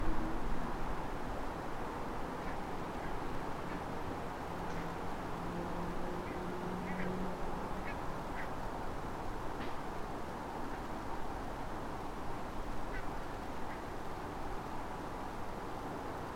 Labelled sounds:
Barnacle Goose (Branta leucopsis)
- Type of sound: nocturnal flight call
- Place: Great Britain (near London), Greater London, England, United Kingdom
- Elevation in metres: 70
- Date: 2020-11-03 22:30